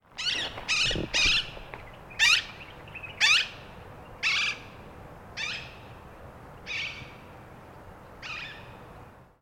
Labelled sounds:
Alexandrine Parakeet (Psittacula eupatria)
- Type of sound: flight call
- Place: Mushreef Palace Gardens, United Arab Emirates
- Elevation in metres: 10
- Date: 2020-01-16 17:00
- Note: Bird had been perched above canopy of trees in a small, quiet urban park, this recording is the flight call after it had departed its perch. Same individual as XC523454